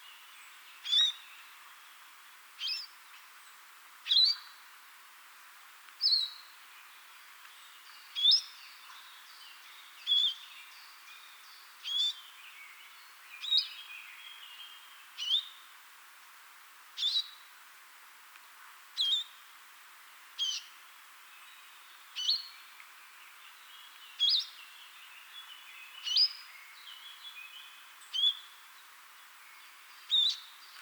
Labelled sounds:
Willow Warbler (Phylloscopus trochilus)
- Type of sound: call